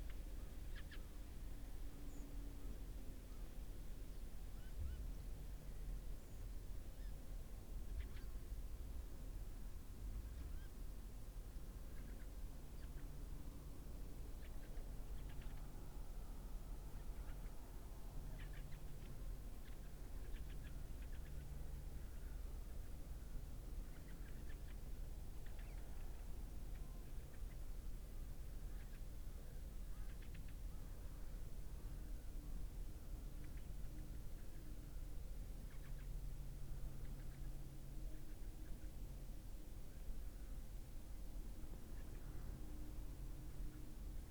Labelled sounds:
Fieldfare (Turdus pilaris)